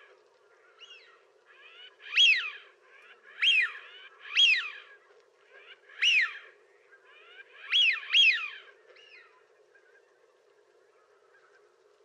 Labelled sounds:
Eurasian Wigeon (Mareca penelope)